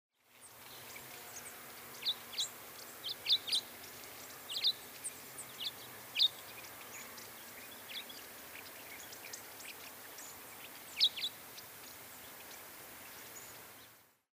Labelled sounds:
House Finch (Haemorhous mexicanus)
- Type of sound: flight call
- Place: Bird and Butterfly Garden, Tijuana River Valley Regional Park, San Diego Co, California, United States
- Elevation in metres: 10
- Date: 2012-12-09 07:24